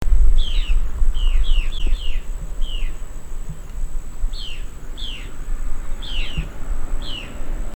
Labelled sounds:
Violaceous Jay (Cyanocorax violaceus)
- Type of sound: call
- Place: Ramal Seringal Cachoeira, Xapuri, Acre, Brazil
- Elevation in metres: 260
- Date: 2013-06-23 12:00